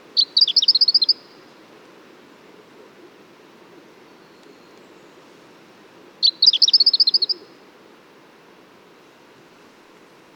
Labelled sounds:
Pink Robin (Petroica rodinogaster)
- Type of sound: song